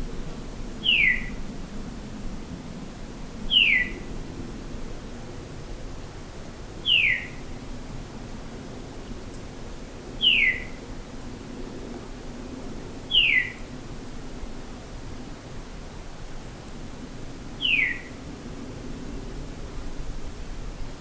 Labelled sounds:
Veery (Catharus fuscescens)
- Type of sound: call